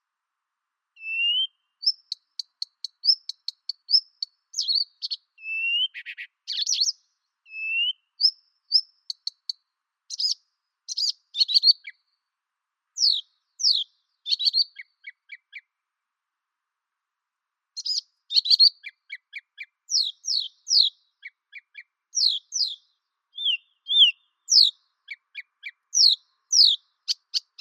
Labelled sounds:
Blyth's Reed Warbler (Acrocephalus dumetorum)
- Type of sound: song